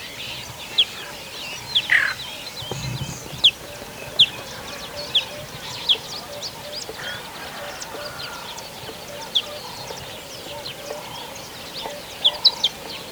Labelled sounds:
Copper Sunbird (Cinnyris cupreus)
- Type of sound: call
- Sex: male
- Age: adult
- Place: Lambwe West (near Homa Bay), Lambwe, Homa Bay County, Kenya
- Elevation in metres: 1200
- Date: 2023-06-03 07:00